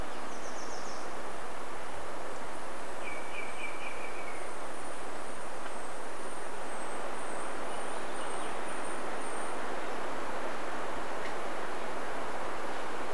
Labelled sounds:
Olive-striped Flycatcher (Mionectes olivaceus)
- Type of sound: song
- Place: Parque Regional Barbas-Bremen, Filandia, Quindio. Sector Barbas, Colombia
- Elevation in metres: 1800
- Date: 2007-11-18 12:50